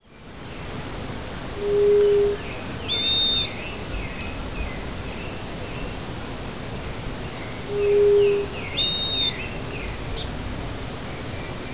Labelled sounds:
Southern Beardless Tyrannulet (Camptostoma obsoletum)
- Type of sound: song
- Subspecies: obsoletum
- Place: Serra dos Cocais, Valinhos, São Paulo, Brazil
- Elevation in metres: 800
- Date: 2020-09-06 10:30